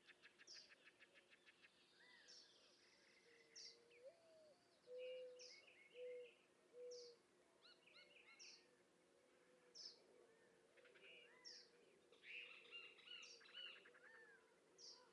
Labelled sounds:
Greater Roadrunner (Geococcyx californianus)
- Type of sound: bill rattle